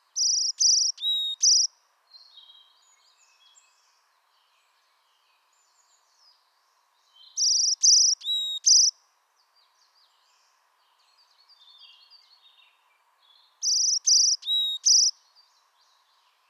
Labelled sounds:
Varied Tit (Sittiparus varius)
- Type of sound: song